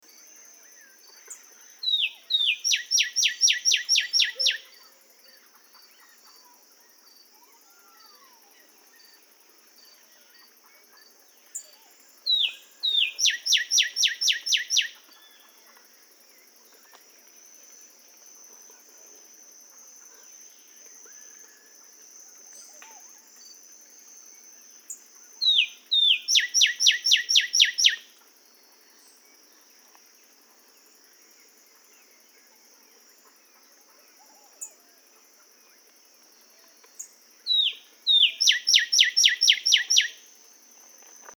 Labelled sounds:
Green-backed Sparrow (Arremonops chloronotus)
- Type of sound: call, song
- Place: Campamento Extremo Internacional, Santa Cruz de Yojoa, Departamento de Cortés, Honduras
- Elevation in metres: 750
- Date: 2019-07-05 18:03